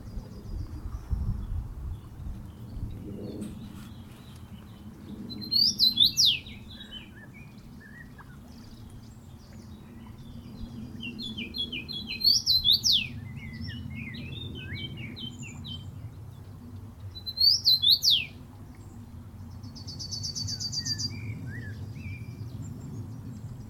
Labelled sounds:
Common Rosefinch (Carpodacus erythrinus)
- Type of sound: song
- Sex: male
- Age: adult
- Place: Kőszeg, Abért-tó, Hungary
- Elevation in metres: 260
- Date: 2023-06-03 13:00